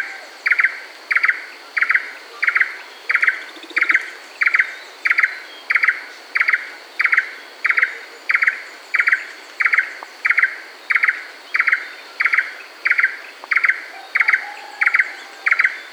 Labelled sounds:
Blue-eared Barbet (Psilopogon duvaucelii)
- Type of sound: song